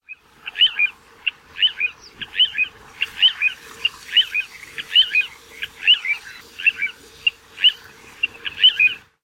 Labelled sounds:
Little Ringed Plover (Charadrius dubius)
- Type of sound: song
- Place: Gmina Goniądz (near Budne), moniecki, podlaskie, Poland
- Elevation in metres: 110
- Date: 2011-05-26 07:00